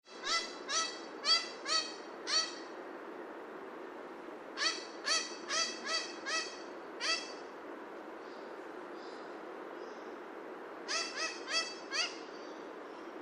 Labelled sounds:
Horned Parakeet (Eunymphicus cornutus)
- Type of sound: call
- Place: Parc Provincial de La Riviere bleue, New Caledonia, France
- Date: 2009-07-02